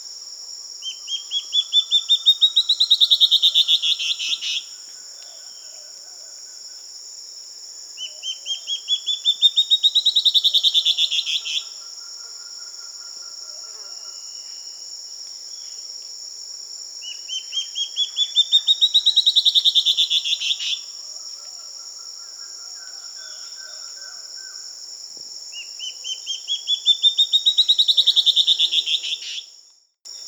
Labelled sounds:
Band-tailed Antbird (Hypocnemoides maculicauda)
- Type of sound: song
- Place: Reserva Natural Palmarí, Rio Javarí, AM, Brazil
- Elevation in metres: 80
- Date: 2020-09-27 09:30